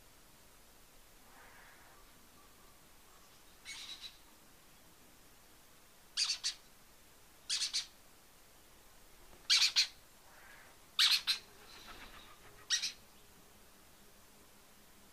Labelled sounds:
Lesser Kestrel (Falco naumanni)